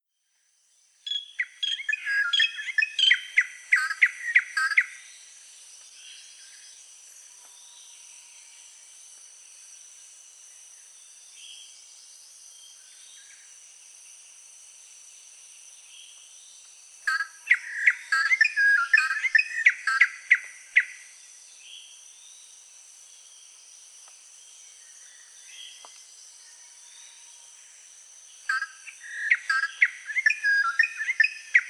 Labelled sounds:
Greater Racket-tailed Drongo (Dicrurus paradiseus)
- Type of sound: call
- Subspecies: hypoballus
- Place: Taman Negara National Park, Malaysia
- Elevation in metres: 110
- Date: 1988-02-19 09:00